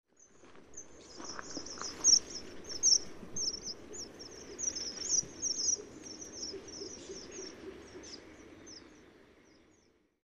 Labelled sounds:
Red Avadavat (Amandava amandava)
- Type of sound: call
- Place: FEA Tower Trail, Colo y Suva, Viti Levu, Fiji
- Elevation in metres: 280
- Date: 2012-06-23 09:00
- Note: small flock of Red Avadavats feeding in tall grass on roadside, flying off as I got too close